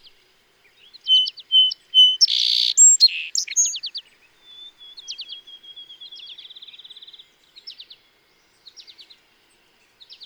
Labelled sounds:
Song Sparrow (Melospiza melodia)
- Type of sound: song